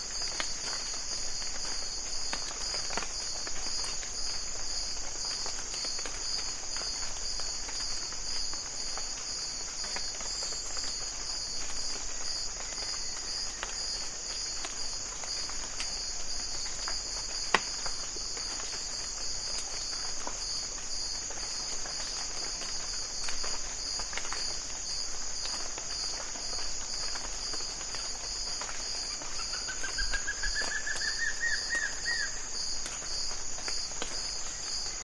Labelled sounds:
Greyish Mourner (Rhytipterna simplex)
- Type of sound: song